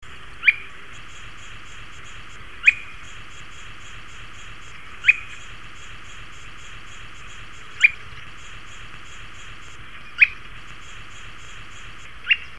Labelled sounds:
Brown-crested Flycatcher (Myiarchus tyrannulus)
- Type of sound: call
- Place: Brazil Parque Estadual Mata dos Godoy, Londrina, Parana, Brazil
- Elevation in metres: 600
- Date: 2010-07-24 7:45